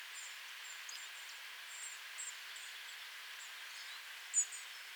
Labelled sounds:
Hawfinch (Coccothraustes coccothraustes)
- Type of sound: call
- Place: Baikal Ringing Station, Tankhoy, Irkutsk, Russian Federation
- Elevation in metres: 440
- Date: 2018-05-17 05:40